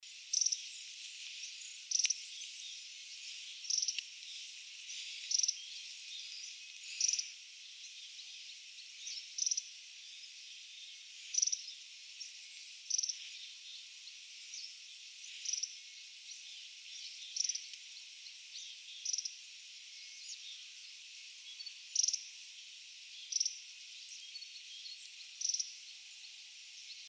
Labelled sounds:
Rufous-breasted Accentor (Prunella strophiata)
- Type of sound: call
- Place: Xining Qinghai province, China
- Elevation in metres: 2600
- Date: 2008-08-01 10:00